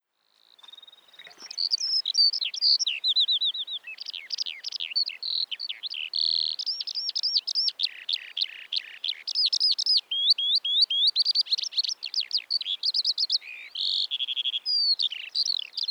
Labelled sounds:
Eurasian Skylark (Alauda arvensis)
- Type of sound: song
- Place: Leetva, Põhja-Pärnumaa Rural Municipality, Pärnu County, Estonia
- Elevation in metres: 30
- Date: 2022-04-22 11:00